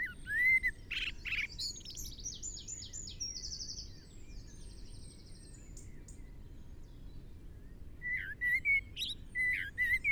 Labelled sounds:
Common Blackbird (Turdus merula)
- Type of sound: song